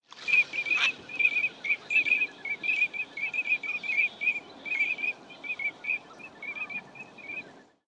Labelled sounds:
Eurasian Teal (Anas crecca)
- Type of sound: call, flight call
- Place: Fårskäret, Nordmaling Municipality, Västerbottens län, Sweden
- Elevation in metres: 0
- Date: 2021-04-26 18:00